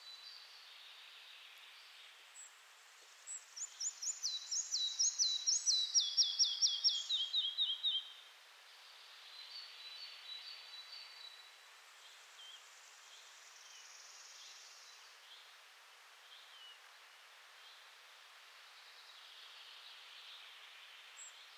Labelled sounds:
Red-breasted Flycatcher (Ficedula parva)
- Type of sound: song